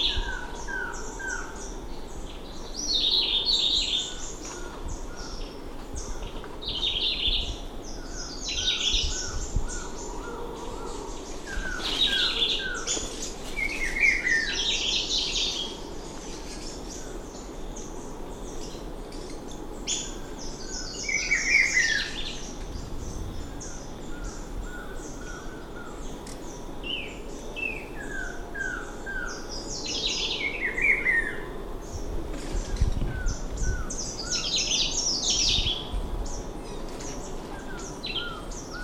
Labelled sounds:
Black-billed Peppershrike (Cyclarhis nigrirostris)